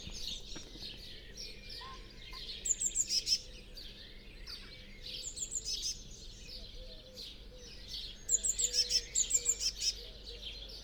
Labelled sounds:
Eurasian Blue Tit (Cyanistes caeruleus)
- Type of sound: call
- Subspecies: obscurus
- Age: adult
- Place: Ryedale District, (near Helperthorpe), North Yorkshire, England, United Kingdom
- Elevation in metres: 80
- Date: 2020-04-16 05:38
- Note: Blue tit call ... dpa 4060s in parabolic to MixPre3 ... not filtered ... background noise